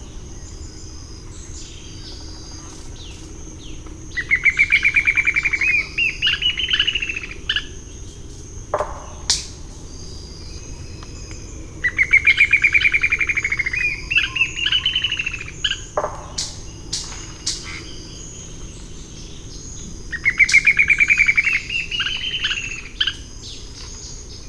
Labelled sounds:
Dusky Antbird (Cercomacroides tyrannina)
- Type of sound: song